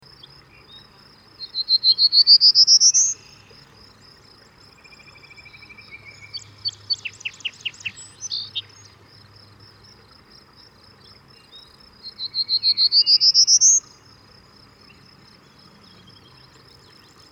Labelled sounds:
Prairie Warbler (Setophaga discolor)
- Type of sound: song
- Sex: male
- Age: adult
- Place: Lancy Brook Wetlands Brookline / Mason, Hillsborough County, New Hampshire, United States
- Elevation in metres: 110
- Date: 2019-05-25 10:00